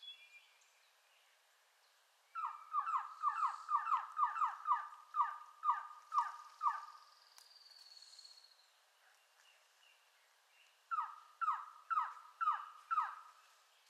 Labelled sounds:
Mountain Trogon (Trogon mexicanus)
- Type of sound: song